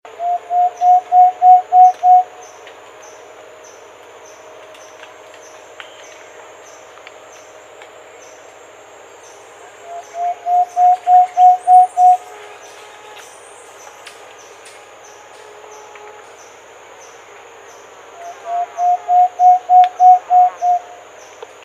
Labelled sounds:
Thrush-like Antpitta (Myrmothera campanisona)
- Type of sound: song
- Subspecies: campanisona
- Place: Rio Grande, Sierra de Imataca, Bolívar, Venezuela
- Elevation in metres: 300
- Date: 2009-03-29